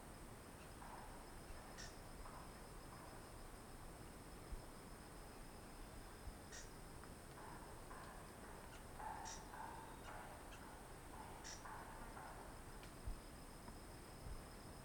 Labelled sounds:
Mountain Tailorbird (Phyllergates cucullatus)